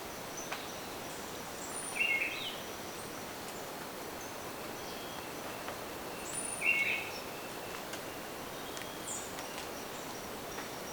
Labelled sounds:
Grey-breasted Wood Wren (Henicorhina leucophrys)
- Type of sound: call